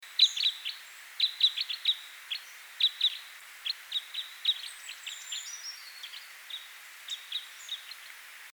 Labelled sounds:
Red Crossbill (Loxia curvirostra)
- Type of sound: flight call, type c
- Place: Kurjenrahka NP, Åbo, Southwest Finland, Finland
- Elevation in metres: 80
- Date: 2017-08-24